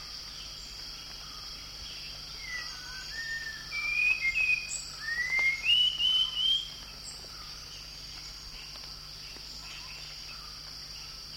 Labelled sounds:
Spot-winged Thrush (Geokichla spiloptera)
- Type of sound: song